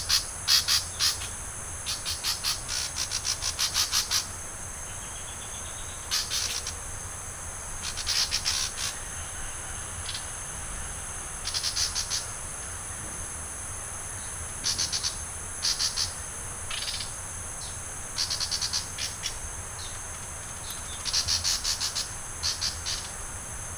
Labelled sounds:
Bay Wren (Cantorchilus nigricapillus)